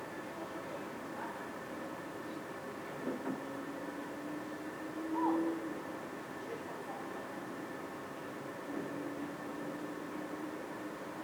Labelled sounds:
Eurasian Bittern (Botaurus stellaris)
- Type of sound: nocturnal flight call
- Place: Clamart, Hauts-de-Seine, Île-de-France, France
- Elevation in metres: 90
- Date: 2021-02-24 21:16
- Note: Butor étoilé (Botaurus stellaris)?